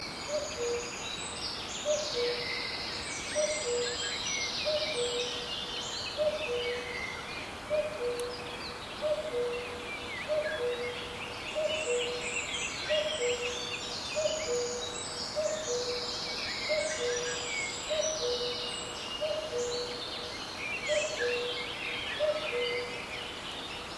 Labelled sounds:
Common Cuckoo (Cuculus canorus)
- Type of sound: song
- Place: Kojšovská hoľa, Pálenica, Jedlinka, Slovakia
- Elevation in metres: 1000
- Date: 2011-05-20 04:42